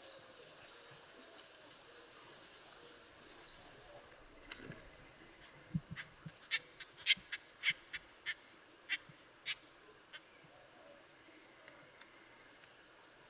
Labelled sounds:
Acorn Woodpecker (Melanerpes formicivorus)